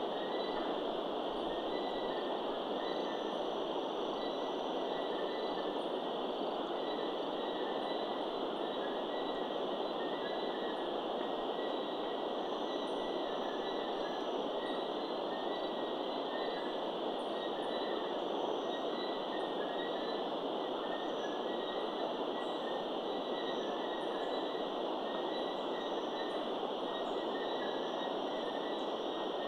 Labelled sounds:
Usambara Eagle-Owl (Bubo vosseleri)
- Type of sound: song